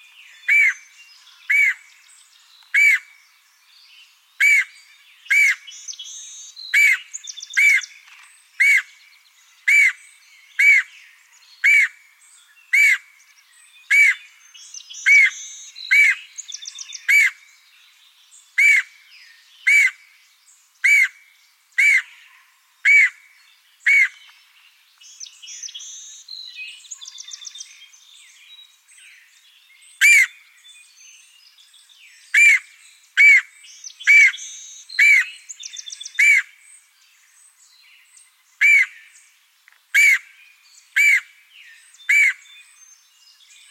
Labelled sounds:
Red-headed Woodpecker (Melanerpes erythrocephalus)
- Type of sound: call